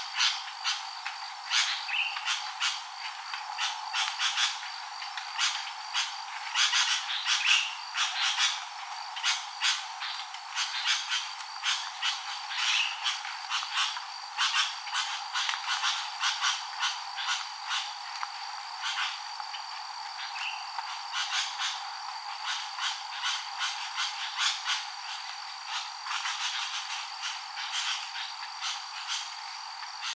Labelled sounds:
Sooty-headed Bulbul (Pycnonotus aurigaster)
- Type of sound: call